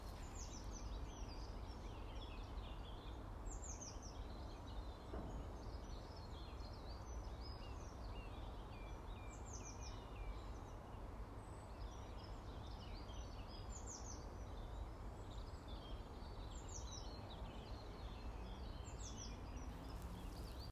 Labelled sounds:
Eurasian Blue Tit (Cyanistes caeruleus)
- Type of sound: call
- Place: Great Britain, Windsor and Maidenhead, England, United Kingdom
- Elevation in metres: 70
- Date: 2019-04-26 07:00
- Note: Loudest repeating call in this recording